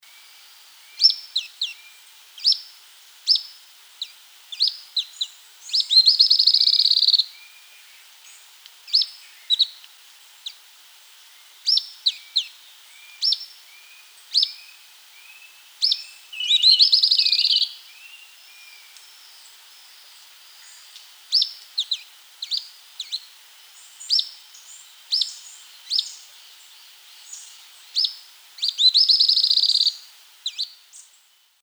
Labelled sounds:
Grey Elaenia (Myiopagis caniceps)
- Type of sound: call, song
- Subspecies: caniceps
- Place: Ubatuba, SP. Corcovado, Brazil
- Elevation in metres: 40
- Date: 1999-07-26 06:50
- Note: Edge of humid forest, near stream